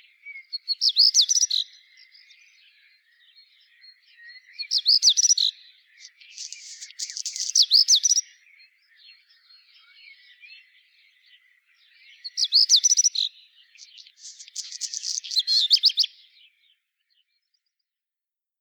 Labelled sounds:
Black Redstart (Phoenicurus ochruros)
- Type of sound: song